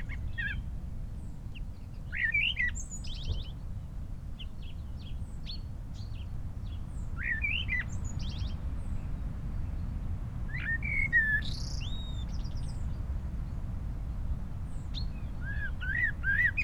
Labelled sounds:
Common Blackbird (Turdus merula)
- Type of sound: song